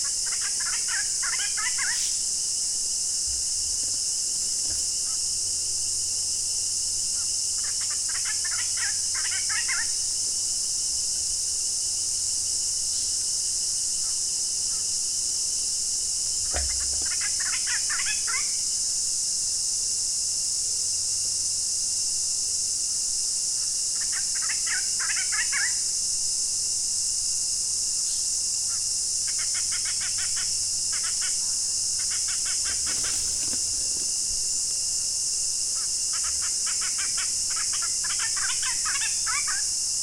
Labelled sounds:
Swamp Palm Bulbul (Thescelocichla leucopleura)
- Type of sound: song